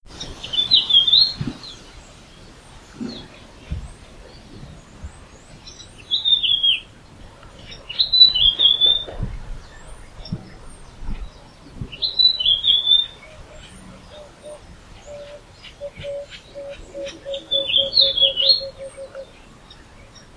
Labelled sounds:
Livingstone's Flycatcher (Erythrocercus livingstonei)
- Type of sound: song
- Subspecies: thomsoni
- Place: Liwonde National Park, Machinga, Southern Region, Malawi
- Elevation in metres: 480
- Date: 2012-03-01 12:00